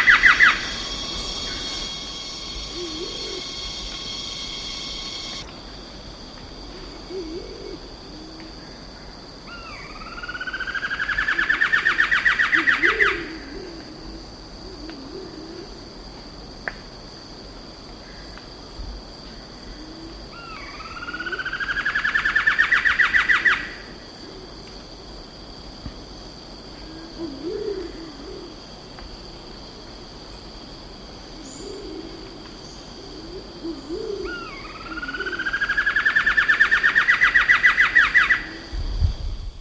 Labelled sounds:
Common Paradise Kingfisher (Tanysiptera galatea)
- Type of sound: song